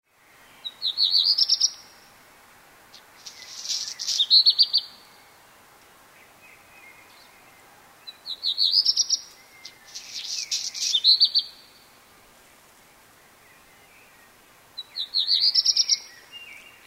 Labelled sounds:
Black Redstart (Phoenicurus ochruros)
- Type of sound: Song
- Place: Binckhorstlaan, Den Haag, ZH, Netherlands
- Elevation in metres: 0
- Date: 2011-07-11 04:45
- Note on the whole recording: Part 1 of 2. On roof edge of company building. [52.065, 4.341]